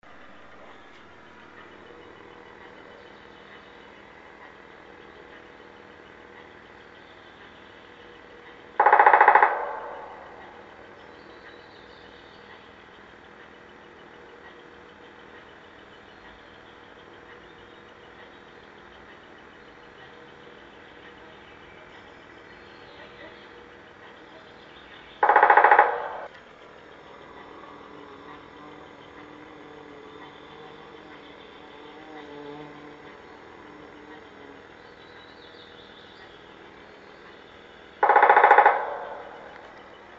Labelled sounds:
Eurasian Three-toed Woodpecker (Picoides tridactylus)
- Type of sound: drumming
- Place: Severnyi, Russian Federation
- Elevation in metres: 130
- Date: 2006-06-16